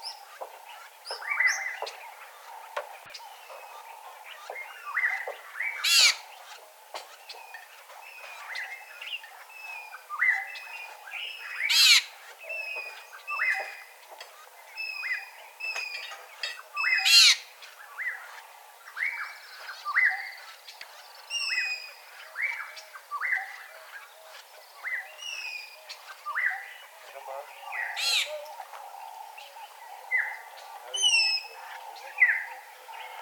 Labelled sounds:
Black-headed Oriole (Oriolus larvatus)
- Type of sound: call